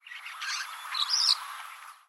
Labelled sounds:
Common Starling (Sturnus vulgaris)
- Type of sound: flight call
- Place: Pulau Indah, Selangor, Malaysia
- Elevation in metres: 10
- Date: 2019-01-15 16:00